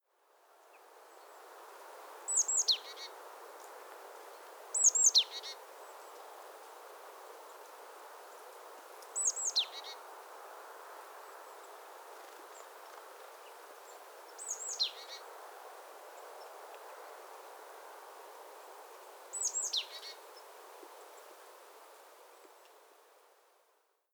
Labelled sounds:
Great Tit (Parus major)
- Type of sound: call
- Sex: male
- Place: Naturpark Stromberg-Heuchelberg, Baden-Württemberg, Germany
- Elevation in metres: 340
- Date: 2016-01-21